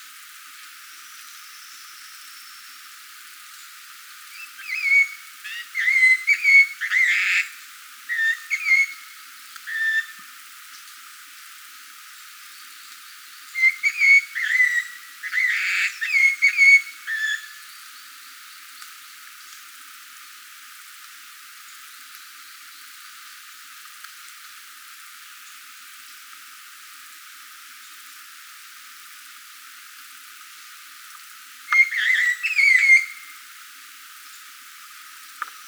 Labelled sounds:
Blue-bellied Parrot (Triclaria malachitacea)
- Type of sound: song